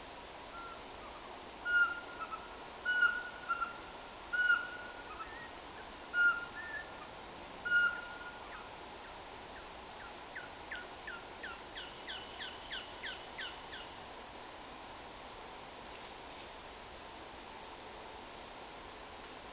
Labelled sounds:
Eurasian Pygmy Owl (Glaucidium passerinum)